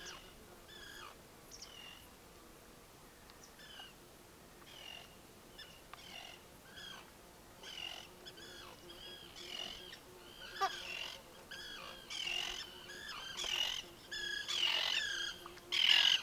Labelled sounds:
Common Tern (Sterna hirundo)